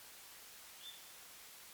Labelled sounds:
Tawny Owl (Strix aluco)
- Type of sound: nocturnal flight call
- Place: Arrondissement de Lisieux (near Petiville), Calvados, Normandie, France
- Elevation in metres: 20
- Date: 2022-03-26 03:00
- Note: 0:008